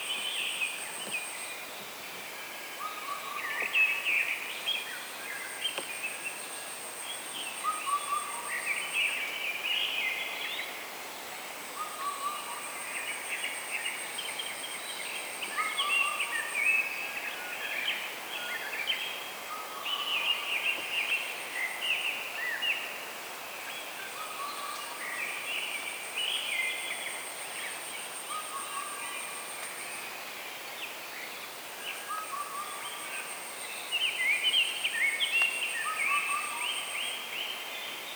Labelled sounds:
Indian Cuckoo (Cuculus micropterus)
- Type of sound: song